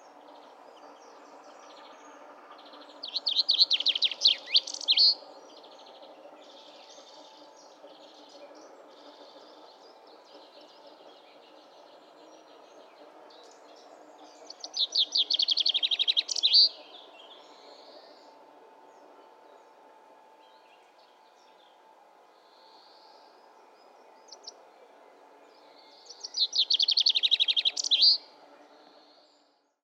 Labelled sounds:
Common Chaffinch (Fringilla coelebs)
- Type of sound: song